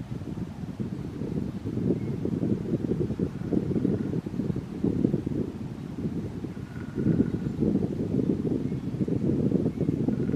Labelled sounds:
Lesser Spotted Woodpecker (Dryobates minor)